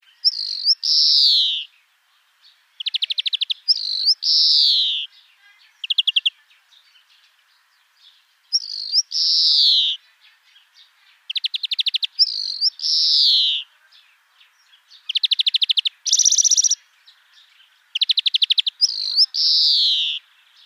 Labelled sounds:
European Greenfinch (Chloris chloris)
- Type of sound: song
- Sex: male
- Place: Albatàrrec, Lleida, Catalonia, Spain
- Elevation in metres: 150
- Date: 2015-04-05 18:09